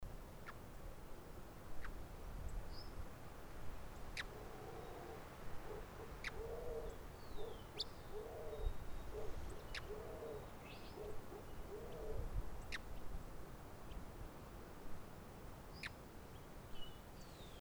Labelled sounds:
Spot-winged Pigeon (Patagioenas maculosa)
- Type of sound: song
- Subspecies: albipennis
- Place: Rio Seco, Yavi, Jujuy, Argentina
- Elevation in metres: 3500
- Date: 2012-02-14 10:00